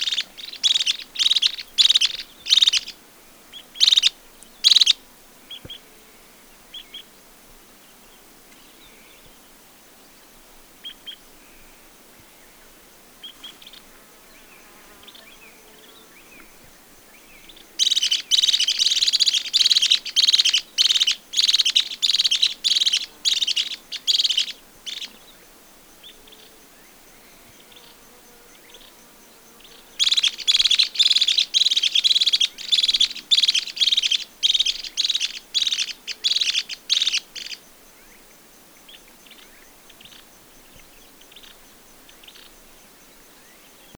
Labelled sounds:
Rufous-sided Pygmy Tyrant (Euscarthmus rufomarginatus)
- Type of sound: canto